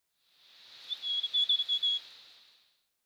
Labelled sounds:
Rufous Sibia (Heterophasia capistrata)
- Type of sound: song
- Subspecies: nigriceps
- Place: Chentang, Rikaze Shi, Xizang Zizhiqu, China
- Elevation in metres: 2500
- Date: 2020-10-16 09:30